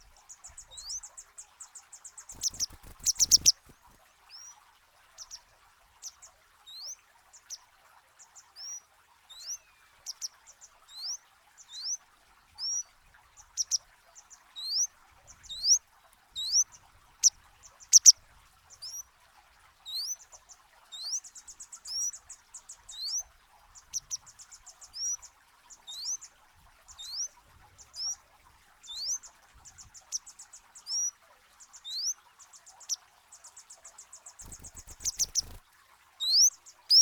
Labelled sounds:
Grey Wagtail (Motacilla cinerea)
- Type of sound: call